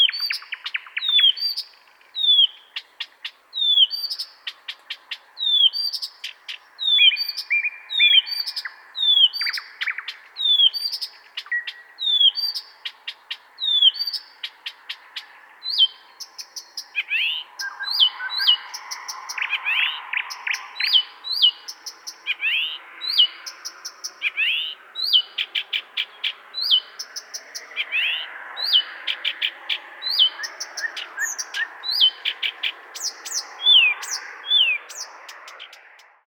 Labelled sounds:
Blyth's Reed Warbler (Acrocephalus dumetorum)
- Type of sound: song